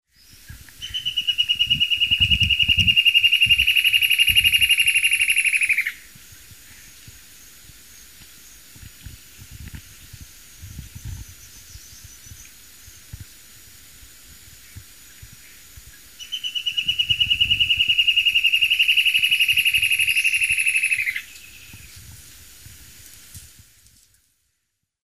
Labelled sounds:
White-browed Antbird (Myrmoborus leucophrys)
- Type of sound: song
- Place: Cristalino Jungle Lodge, Mato Grosso, Brazil
- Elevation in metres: 260
- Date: 2006-05-25